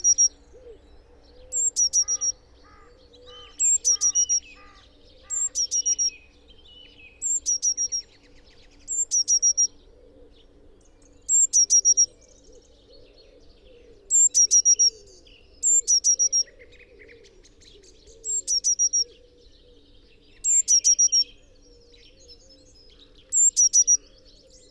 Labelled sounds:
Eurasian Blue Tit (Cyanistes caeruleus)
- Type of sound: call, song
- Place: Ryedale District (near Helperthorpe), North Yorkshire, England, United Kingdom
- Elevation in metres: 80
- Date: 2017-03-10 06:22
- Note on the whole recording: Blue tit call ..? not filtered ... parabolic ... background noise